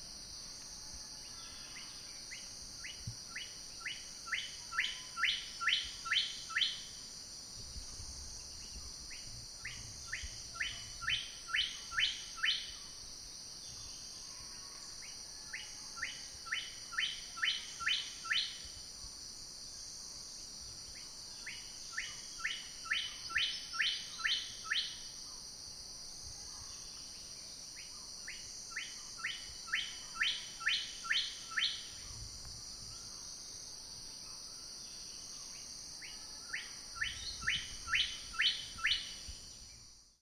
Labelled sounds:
Rusty-breasted Whistler (Pachycephala fulvotincta)
- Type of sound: song